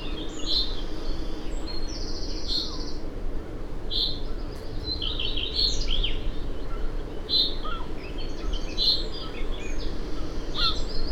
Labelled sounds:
Common Redstart (Phoenicurus phoenicurus)
- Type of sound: song